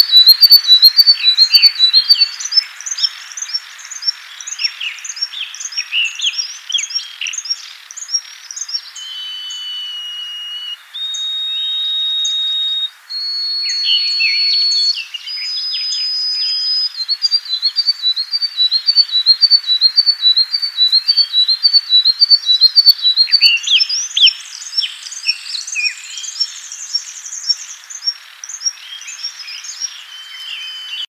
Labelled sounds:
Hume's Bush Warbler (Horornis brunnescens)
- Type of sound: song